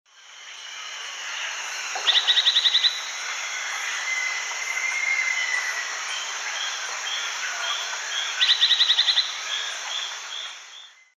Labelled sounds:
Rufous-bellied Euphonia (Euphonia rufiventris)
- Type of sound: call
- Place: Sucumbíos: 'La Selva Jungle Lodge', n bank Río Napo, Ecuador
- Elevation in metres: 220